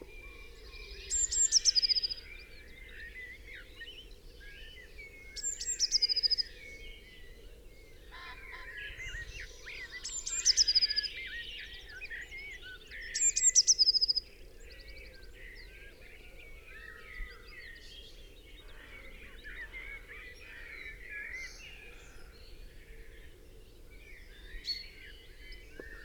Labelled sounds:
Eurasian Blue Tit (Cyanistes caeruleus)
- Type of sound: call